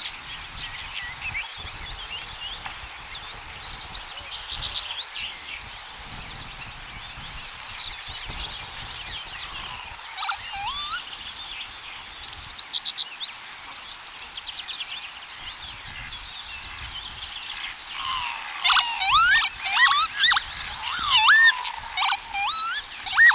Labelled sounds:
Northern Lapwing (Vanellus vanellus)
- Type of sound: call